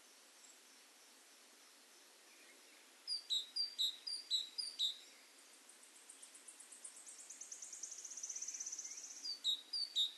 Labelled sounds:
Greater Spotted Eagle (Clanga clanga)
- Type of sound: call